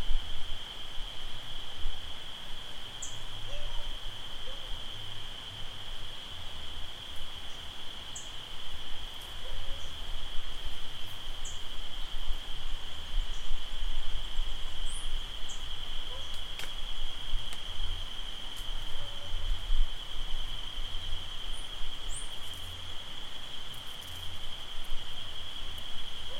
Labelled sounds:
Slate-throated Whitestart (Myioborus miniatus)
- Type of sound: song